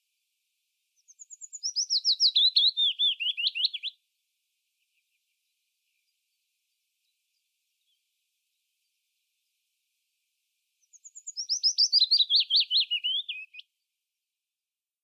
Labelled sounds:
Willow Warbler (Phylloscopus trochilus)
- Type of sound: song